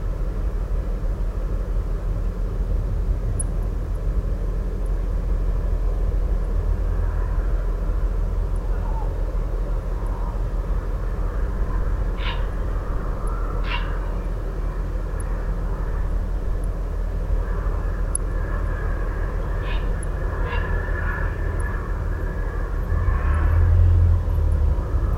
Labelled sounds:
Purple Heron (Ardea purpurea)
- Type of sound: nocturnal flight call